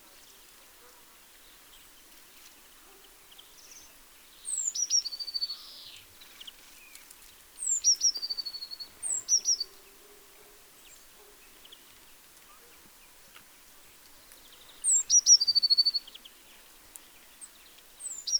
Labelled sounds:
Eurasian Blue Tit (Cyanistes caeruleus)
- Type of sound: song